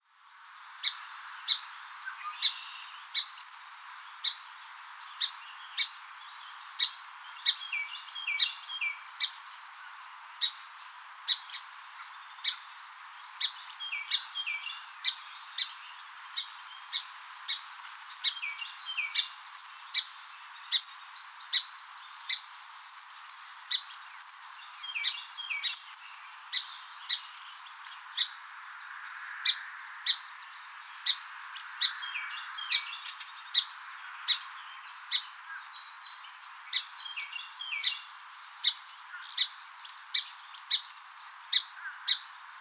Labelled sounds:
Song Sparrow (Melospiza melodia)
- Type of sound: call
- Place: Exton Park, Chester, Pennsylvania, United States
- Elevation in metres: 100
- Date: 2013-07-13 10:00
- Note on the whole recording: Song Sparrow calling from dense shrubbery surrounding some maples and willows at the edge of a small wetland